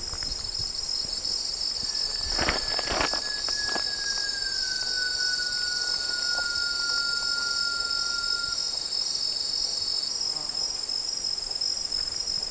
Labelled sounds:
White-winged Potoo (Nyctibius leucopterus)
- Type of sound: song
- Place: Atta Canopy Walkway Lodge, Guyana
- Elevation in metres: 90
- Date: 2016-01-24 18:30